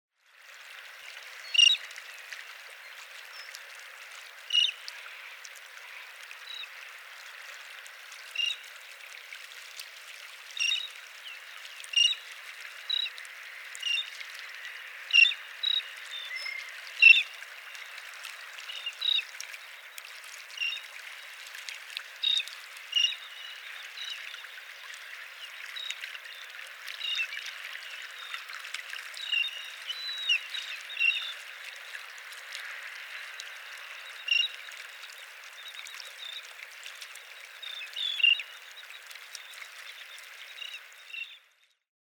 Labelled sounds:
Royal Tern (Thalasseus maximus)
- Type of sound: flight call
- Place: Jetty Park, Port Canaveral, Florida, United States
- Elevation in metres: 0
- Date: 2013-12-02 09:38
- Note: flying over inlet, far away, unknown age